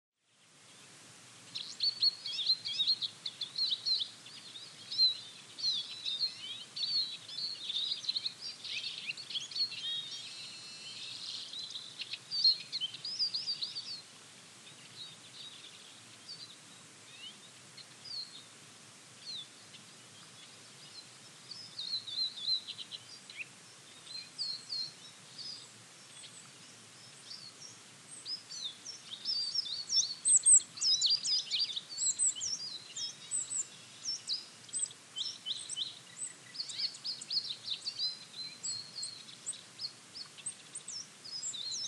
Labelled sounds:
Eurasian Siskin (Spinus spinus)
- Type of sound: song
- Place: Rävkilarna, Östervåla area, Uppland, Sweden
- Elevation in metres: 80
- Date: 2013-03-31 08:30